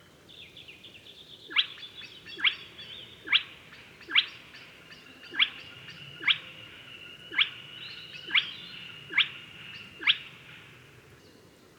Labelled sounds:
Spotted Crake (Porzana porzana)
- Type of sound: song
- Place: Penderi, Valles pagasts, Latvia
- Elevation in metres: 50
- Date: 2006-05-05 21:38